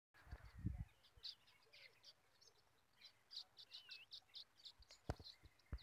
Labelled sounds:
Common Waxbill (Estrilda astrild)
- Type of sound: call
- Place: kwakilusu, oloitoktok, Kenya
- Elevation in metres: 1400
- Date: 2017-06-09 09:29
- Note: a group of birds in the reeds